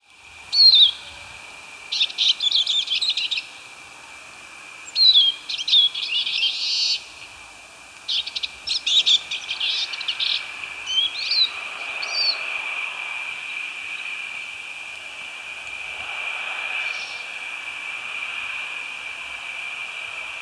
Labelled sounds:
Eurasian Siskin (Spinus spinus)
- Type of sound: call, flight call, subsong
- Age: adult
- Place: Viborg, Viborg Municipality, Central Denmark Region, Denmark
- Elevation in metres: 30
- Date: 2022-01-12 13:06
- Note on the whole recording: Flock of perhaps 12 birds foraging in Alder tree on a rather windy day with some traffic in the background. Wind and traffic noise reduced through EQ